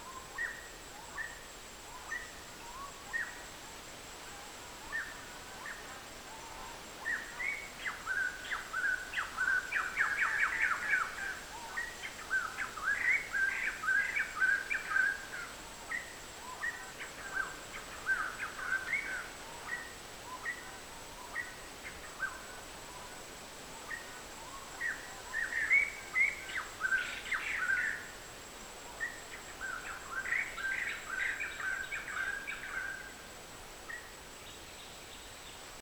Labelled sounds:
White-crested Laughingthrush (Garrulax leucolophus)
- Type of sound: call